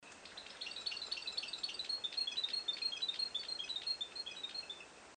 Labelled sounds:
Scarlet-bellied Mountain Tanager (Anisognathus igniventris)
- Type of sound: song
- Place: Túquerres, Narino, Colombia
- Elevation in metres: 3600
- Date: 2014-05-04 10:30
- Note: Bosque achaparrado en medio de pajonal y vegetación de páramo, en Azufral por la vereda San Roque